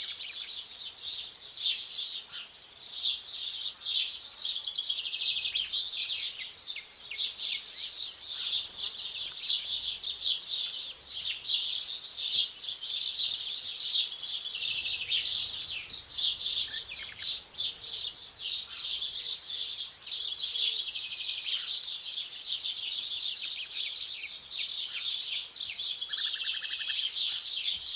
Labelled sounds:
House Sparrow (Passer domesticus)